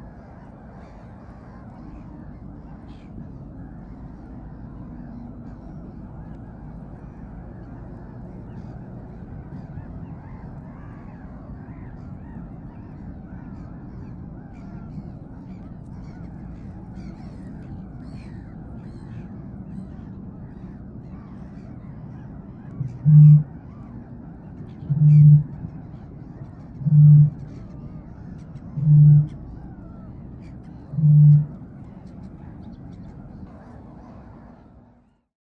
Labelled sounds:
Eurasian Bittern (Botaurus stellaris)
- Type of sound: song